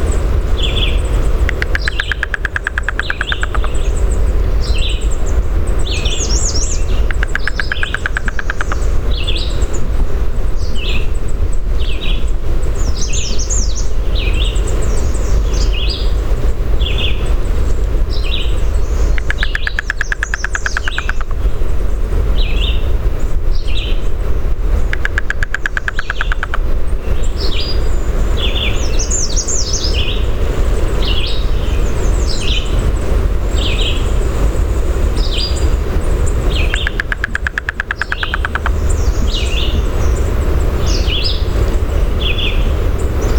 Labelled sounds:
Yellow-billed Cuckoo (Coccyzus americanus)
- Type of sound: call